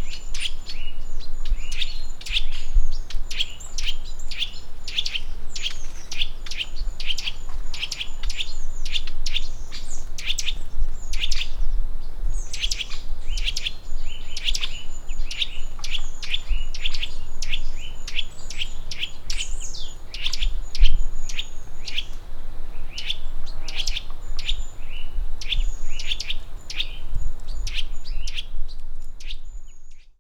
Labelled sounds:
Eurasian Nuthatch (Sitta europaea)
- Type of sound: call